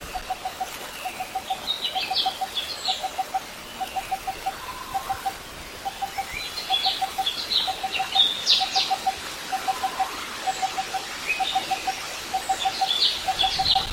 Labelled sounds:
Crimson-fronted Barbet (Psilopogon rubricapillus)
- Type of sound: call
- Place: Kandy, Sri Lanka
- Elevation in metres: 600
- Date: 2014-12-11 07:00